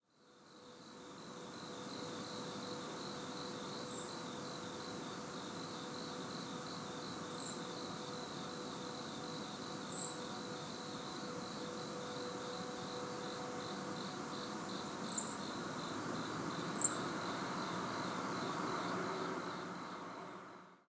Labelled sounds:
Pale Thrush (Turdus pallidus)
- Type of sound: call, nocturnal flight call
- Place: Tianlin Community, Shanghai, China
- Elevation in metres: 10
- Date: 2022-11-01 03:50